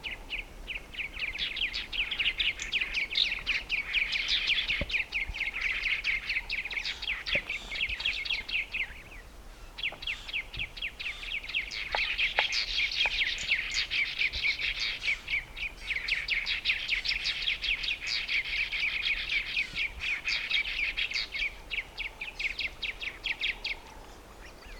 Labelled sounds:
Green-capped Eremomela (Eremomela scotops)